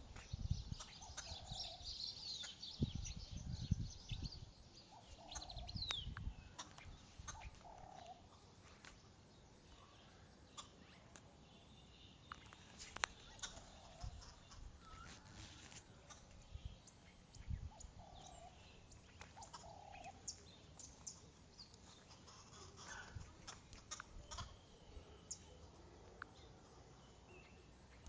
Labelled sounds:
Green Wood Hoopoe (Phoeniculus purpureus)
- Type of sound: call